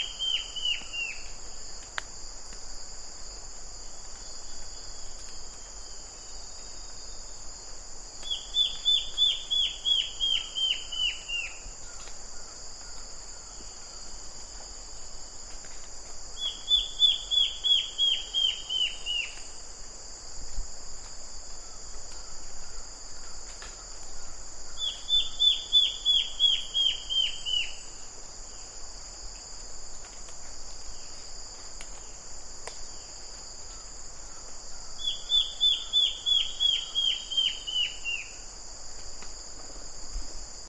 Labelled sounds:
Black-faced Antbird (Myrmoborus myotherinus)
- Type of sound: song